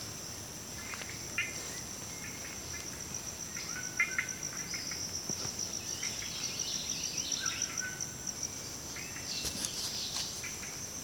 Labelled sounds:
White-throated Toucan (Ramphastos tucanus)
- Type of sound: song
- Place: Parque Zoobotânico da Universidade Federal do Acre, Brazil
- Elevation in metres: 160
- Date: 2019-01-01 09:52